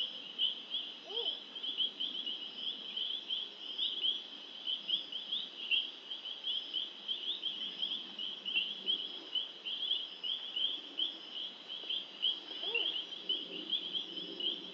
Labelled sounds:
Black-and-white Owl (Strix nigrolineata)
- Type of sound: call